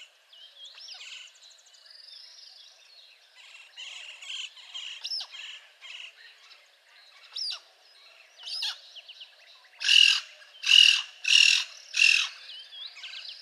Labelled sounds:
Black-throated Magpie-Jay (Calocitta colliei)
- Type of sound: call